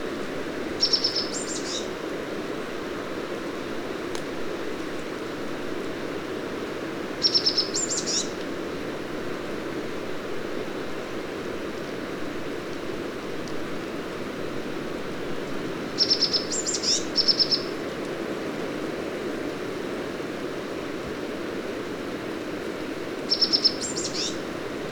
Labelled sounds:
Azure Tit (Cyanistes cyanus)
- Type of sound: call, series of calls
- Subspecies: hyperrhiphaeus
- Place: Kazakhstan Ulytau, Kazakhstan
- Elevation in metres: 713
- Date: 2011-04-29 10:10